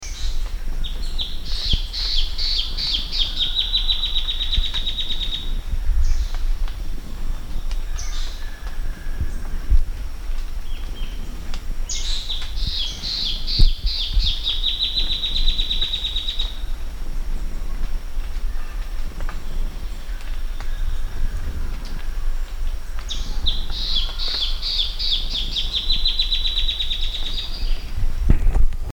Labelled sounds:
Striated Antbird (Drymophila devillei)
- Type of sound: song
- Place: Pantiacolla Lodge, Manu, Madre de Dios, Peru
- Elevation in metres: 350
- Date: 2003-09-11